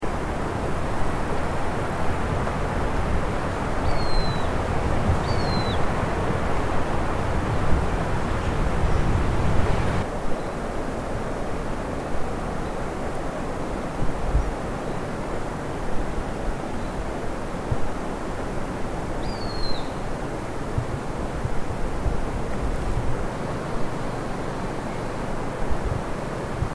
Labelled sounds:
Short-tailed Hawk (Buteo brachyurus)
- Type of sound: song
- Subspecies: brachyurus
- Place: Aguas Negras, PN Calilegua, Jujuy, Argentina
- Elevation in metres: 800
- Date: 2013-01-27 10:30